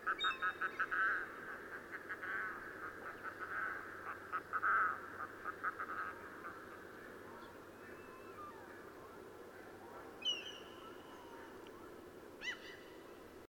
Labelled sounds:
Common Gull (Larus canus)
- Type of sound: call